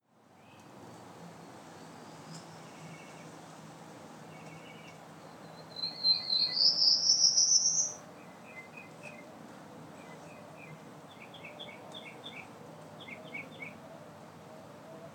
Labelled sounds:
Prairie Warbler (Setophaga discolor)
- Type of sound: dawn song, song
- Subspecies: paludicola
- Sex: male
- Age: adult
- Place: Leffis Key Preserve (near Bradenton Beach), Manatee County, Florida, United States
- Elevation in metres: 0
- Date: 2022-04-05 08:19
- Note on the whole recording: Natural vocalizations in mangrove habitat Recorded using Motorola Edge 5G with Dolby On app; edited with Audacity: high- and low-pass filter & slight volume amplification